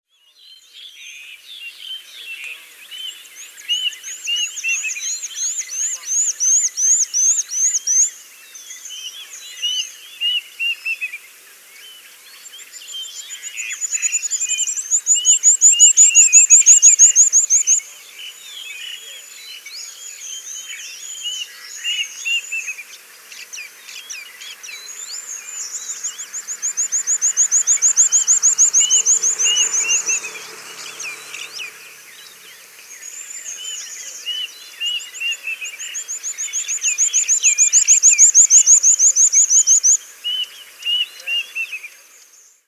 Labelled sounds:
Indochinese Bush Lark (Mirafra erythrocephala)
- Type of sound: song
- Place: Kaeng Krachan, Thailand
- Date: 1999-02-19